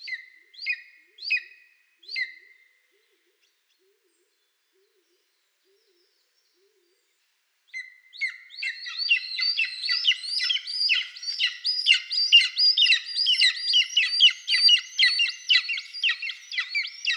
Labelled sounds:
Golden Eagle (Aquila chrysaetos)
- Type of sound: begging call